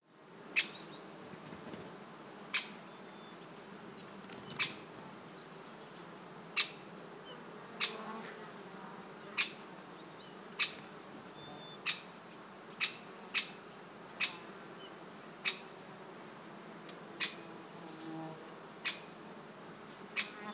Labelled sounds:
Great Spotted Woodpecker (Dendrocopos major)
- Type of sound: call
- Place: Mélagues, Aveyron, Occitanie, France
- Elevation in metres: 900
- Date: 2020-07-19 09:40